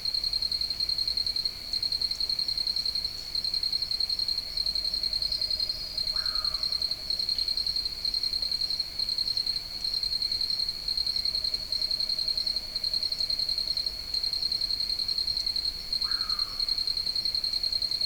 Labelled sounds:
Ocellated Poorwill (Nyctiphrynus ocellatus)
- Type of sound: song